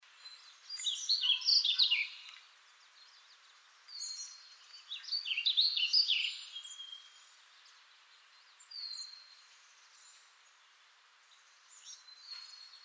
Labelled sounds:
Warbling Vireo (Vireo gilvus)
- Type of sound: call, song
- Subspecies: swainsoni
- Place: Stewart, British Columbia, Canada
- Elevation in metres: 20
- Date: 2014-06-22 14:18
- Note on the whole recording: Individual No 1 recorded here today